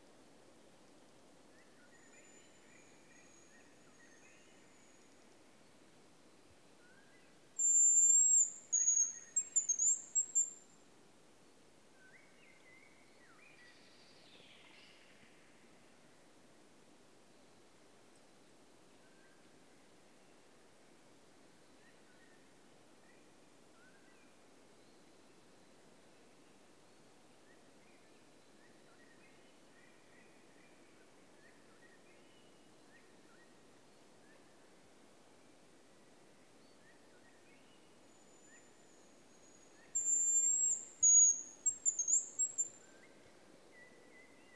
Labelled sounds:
Hazel Grouse (Tetrastes bonasia)
- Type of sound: song